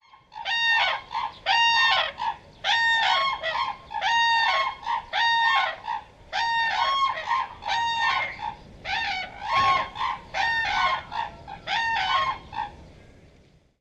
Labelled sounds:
Red-crowned Crane (Grus japonensis)
- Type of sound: call
- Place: Muraviovka Park, Russian Federation
- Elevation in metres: 120
- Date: 2016-05-14 12:15
- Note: birds in aviary